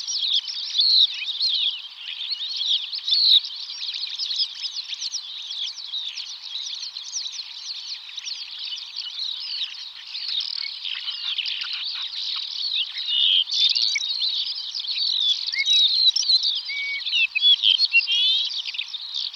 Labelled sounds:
Dupont's Lark (Chersophilus duponti)
- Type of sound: song